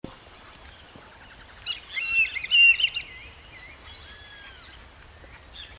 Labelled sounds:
Black-bellied Whistling Duck (Dendrocygna autumnalis)
- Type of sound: call
- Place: Reserva Ecológica de Guapi Açu (REGUA), RJ, Brazil
- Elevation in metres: 30
- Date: 2017-11-04 16:30
- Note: About half a dozen birds flying past about 60ft away on border of wetland